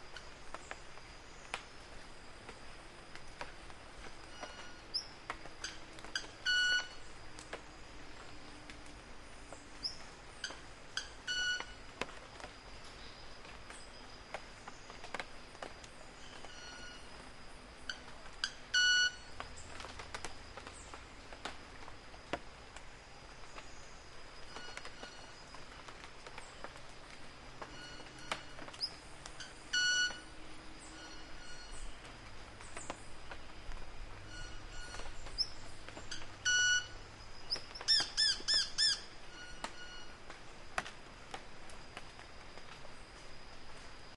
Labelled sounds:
Club-winged Manakin (Machaeropterus deliciosus)
- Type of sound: song